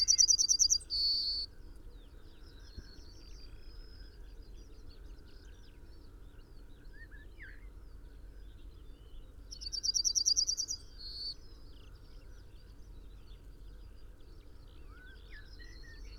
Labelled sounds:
Yellowhammer (Emberiza citrinella)
- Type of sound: song